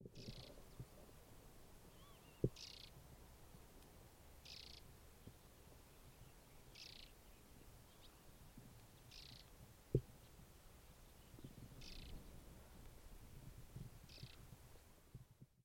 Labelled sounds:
Turkestan Short-toed Lark (Alaudala heinei)
- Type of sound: flight call
- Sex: male
- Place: Jambıl awdanı, Almatı oblısı, Kazakhstan
- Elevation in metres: 420
- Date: 2017-07-01 06:30
- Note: Bird calling as flying around not long after dawn